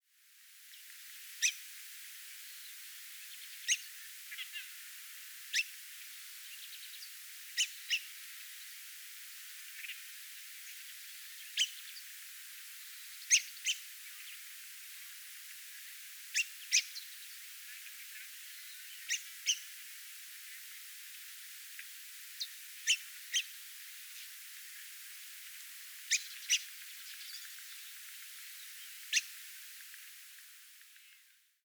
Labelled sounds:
Diuca Finch (Diuca diuca)
- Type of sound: call
- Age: adult
- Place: Cerro Manquehue, Chile
- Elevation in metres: 1500
- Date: 2020-09-15 11:30